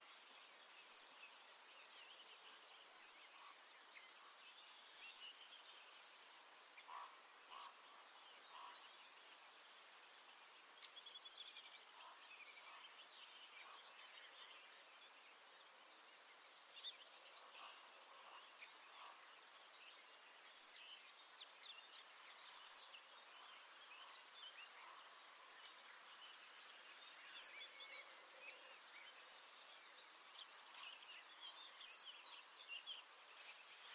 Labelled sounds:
Common Reed Bunting (Emberiza schoeniclus)
- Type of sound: alarm call
- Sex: female, male
- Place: Ostholstein (near Ahrensbök), Schleswig-Holstein, Germany
- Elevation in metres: 10
- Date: 2015-06-01 7:59
- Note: Alarmcall male and female Habitat: Greenland in fen renatured Highpass und noise filter used